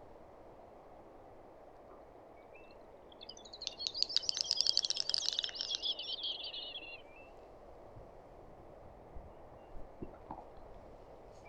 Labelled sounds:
Great Snipe (Gallinago media)
- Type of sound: song